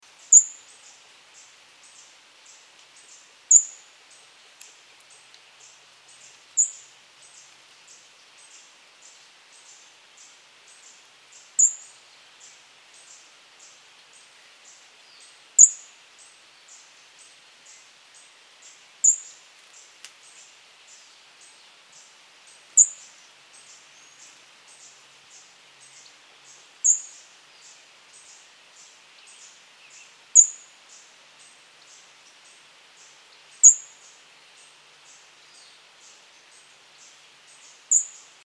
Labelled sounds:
Yellowish Flycatcher (Empidonax flavescens)
- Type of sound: call
- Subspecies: flavescens
- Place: Savegre Mountain Lodge, Savegre Valley, San José, Costa Rica
- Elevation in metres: 2500
- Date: 2019-02-07